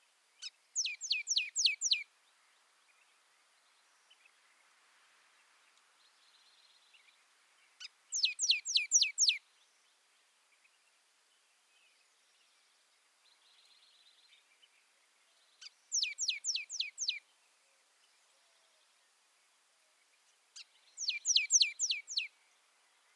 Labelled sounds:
Canyon Towhee (Melozone fusca)
- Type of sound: song